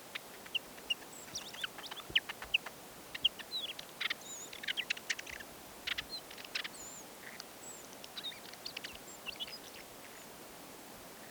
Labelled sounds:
Tristram's Warbler (Curruca deserticola)
- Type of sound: subsong